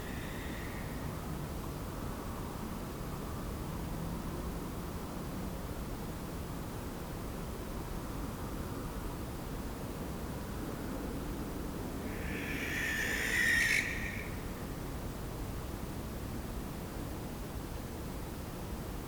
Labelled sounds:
Western Barn Owl (Tyto alba)